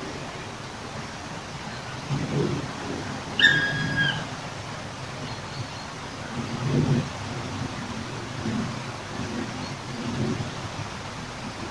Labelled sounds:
Black Woodpecker (Dryocopus martius)